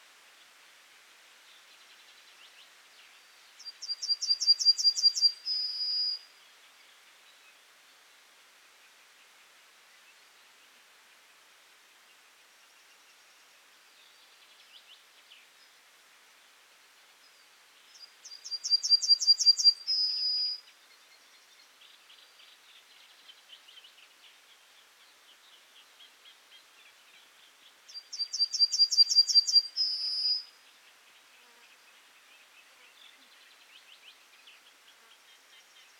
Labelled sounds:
Yellowhammer (Emberiza citrinella)
- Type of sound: song
- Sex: male
- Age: adult
- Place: Polder nahe Stützkow, Germany
- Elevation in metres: 0
- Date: 2021-06-17 11:16